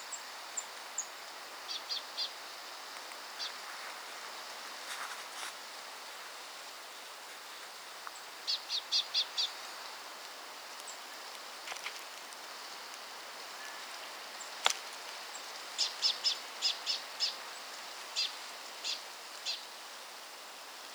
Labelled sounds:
Caspian Tit (Poecile hyrcanus)
- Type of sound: call